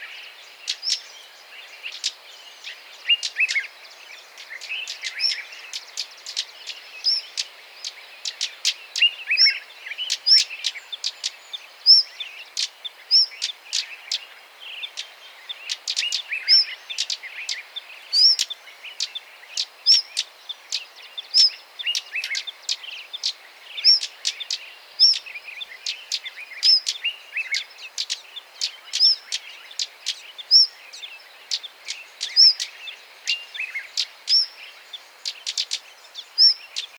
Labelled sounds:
African Stonechat (Saxicola torquatus)
- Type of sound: call